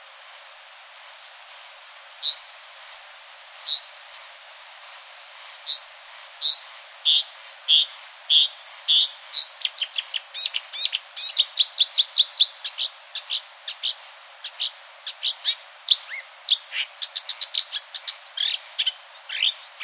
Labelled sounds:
Marsh Warbler (Acrocephalus palustris)